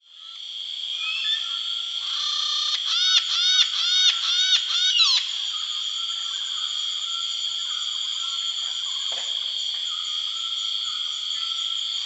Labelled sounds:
Red-fan Parrot (Deroptyus accipitrinus)
- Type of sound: call
- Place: Iracema Falls, Presidente Figuereido, AM, Brazil
- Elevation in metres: 120
- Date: 2019-03-28 16:30